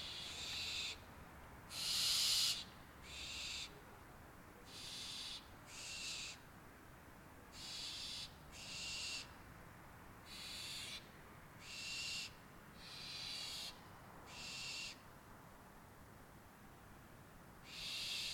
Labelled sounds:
Western Barn Owl (Tyto alba)